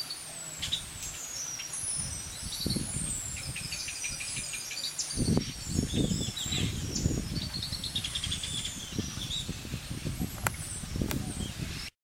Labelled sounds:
Bronzed Cowbird (Molothrus aeneus)
- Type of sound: call